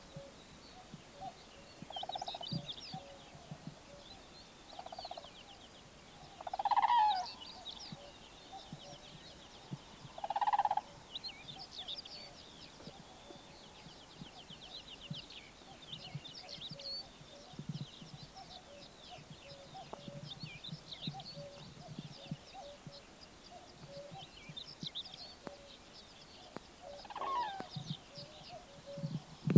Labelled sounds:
Common Crane (Grus grus)
- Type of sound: flight call
- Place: Batshireet, Khentii, Mongolia
- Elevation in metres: 1100
- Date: 2016-06-09 06:30